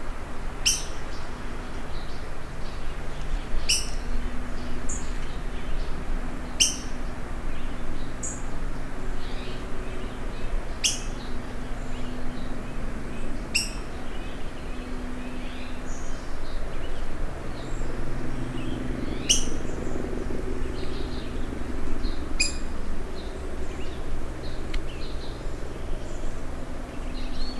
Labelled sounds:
Black-headed Grosbeak (Pheucticus melanocephalus)
- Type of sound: call